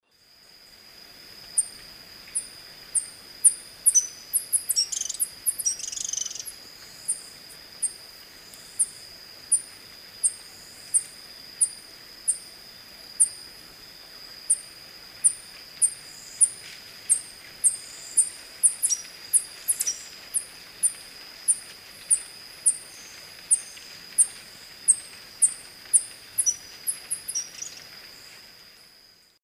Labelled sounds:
Dusky Bush Tanager (Chlorospingus semifuscus)
- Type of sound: song
- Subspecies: semifuscus
- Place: Cotopaxi: Las Palmas-La Chala, Ecuador
- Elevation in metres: 1700